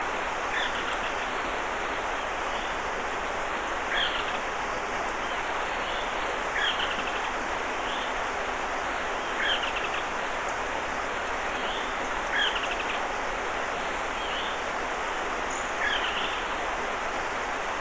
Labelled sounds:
Masked Trogon (Trogon personatus)
- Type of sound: call
- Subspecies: personatus
- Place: Yacambu NP, Lara, Venezuela
- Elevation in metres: 1300
- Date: 1996-07-05 07:00
- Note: ID certainty 100%. (Archiv. tape 45 side B track 25 seq. A)